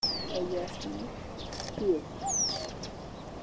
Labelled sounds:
White-crowned Penduline Tit (Remiz coronatus)
- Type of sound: call
- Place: Hustai Nuruu National Park, Mongolia
- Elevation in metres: 1400
- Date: 2018-06-03 14:00
- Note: One bird with a nest nearby